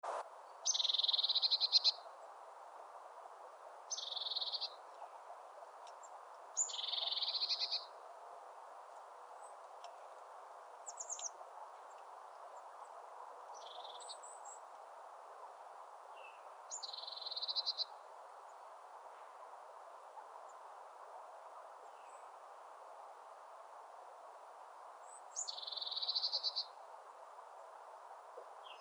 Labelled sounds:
Eurasian Blue Tit (Cyanistes caeruleus)
- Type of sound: alarm call
- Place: Augsburg, Haunstetten-Ost, east of awo-heim in the wood, Germany
- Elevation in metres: 500
- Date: 2018-01-24 10:00